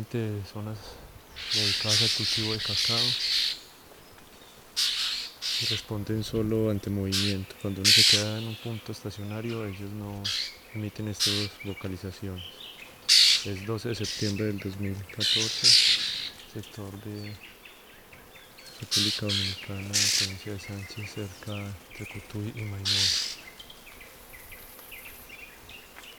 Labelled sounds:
Palmchat (Dulus dominicus)
- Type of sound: alarm call